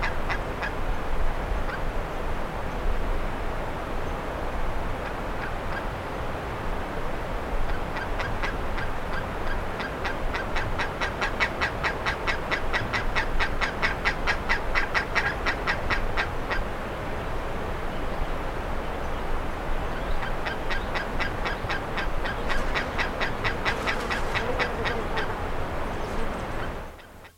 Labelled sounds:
Andean Guan (Penelope montagnii)
- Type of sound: call